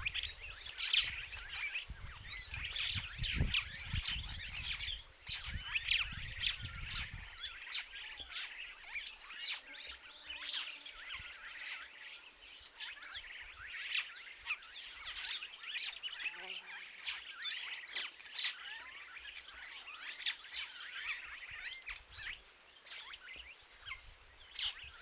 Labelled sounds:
Greater Blue-eared Starling (Lamprotornis chalybaeus)
- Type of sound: song